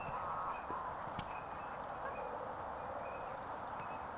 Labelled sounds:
Eurasian Teal (Anas crecca)
- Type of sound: call
- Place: Oxford, Oxfordshire, England, United Kingdom
- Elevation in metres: 60
- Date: 2019-11-16 13:30
- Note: Comments: N/A. Recording modifications: None; recorded with Olympus LS-P1. Habitat (inc. vegetation and level): Flooded meadow. Behaviour: N/A. Sex (with ID cues): N/A. Weather and other conditions: Cloudy afternoon. Comments on other birds: Unknown goose, probably Anser anser at 0:02